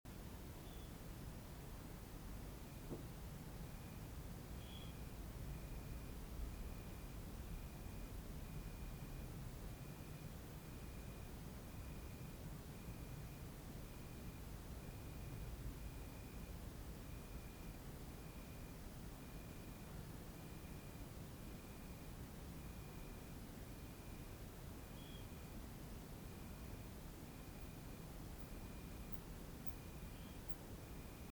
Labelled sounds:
Dunlin (Calidris alpina)
- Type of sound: nocturnal flight call
- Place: Lörrach, Freiburg, Baden-Württemberg, Germany
- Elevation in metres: 280
- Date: 2020-09-18 04:35
- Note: night recording, good weather conditions, suburbs 4 calls can be heard with background noise from insects